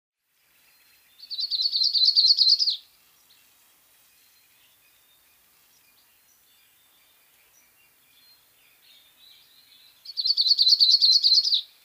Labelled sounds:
Audubon's Warbler (Setophaga auduboni)
- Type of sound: song
- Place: Chapman Saddle Rd, Sierra County, California, United States
- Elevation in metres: 1700
- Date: 2022-05-24 06:09